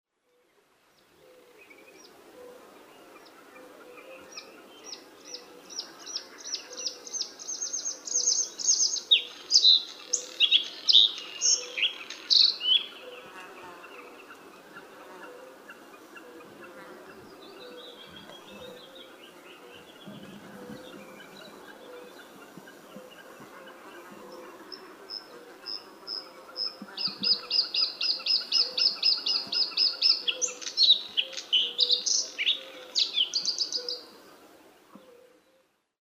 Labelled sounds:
Bluethroat (Luscinia svecica)
- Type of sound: song
- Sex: male
- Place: Biebrza National Park, Podlaskie Voivodeship, Poland
- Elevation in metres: 110
- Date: 2015-06-02 19:00
- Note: habitat: shrubs on wetland meadows